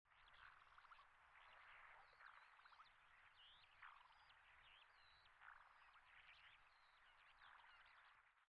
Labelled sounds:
Black-bellied Sandgrouse (Pterocles orientalis)
- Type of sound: flight call
- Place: Campo de Belchite (near Codo), Zaragoza, Aragón, Spain
- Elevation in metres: 340
- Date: 2022-04-10 8:00